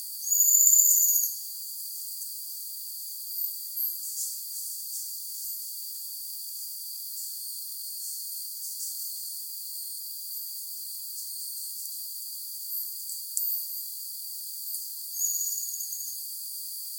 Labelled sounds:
Moustached Puffbird (Malacoptila mystacalis)
- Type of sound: song
- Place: Reinita Cielo Azul ProAves Reserve, Santander, Colombia
- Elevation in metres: 1400
- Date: 2016-12-24 10:00